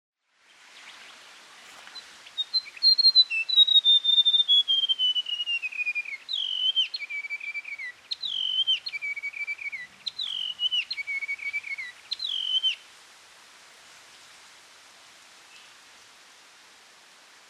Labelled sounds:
White-throated Gerygone (Gerygone olivacea)
- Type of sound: song
- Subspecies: olivacea
- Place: Goldie Bushland Reserve, Macedon Ranges Shire, Victoria, Australia
- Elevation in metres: 480
- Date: 2020-11-15 11:45